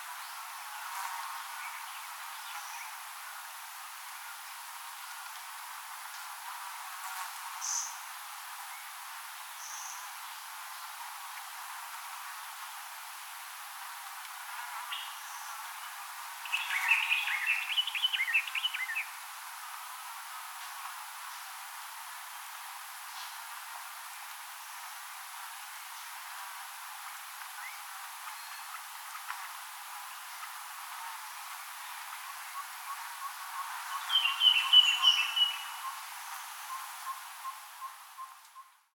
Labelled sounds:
Dark-capped Bulbul (Pycnonotus tricolor)